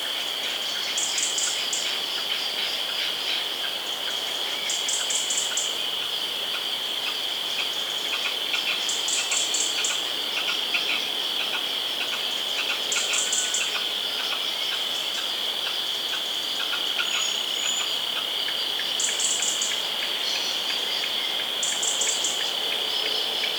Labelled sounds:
Red-legged Partridge (Alectoris rufa)
- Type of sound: song
- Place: Vila Nova de Cacela (near Tavira), Vila Real de Santo António, Faro, Portugal
- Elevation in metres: 0
- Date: 2019-03-11 18:58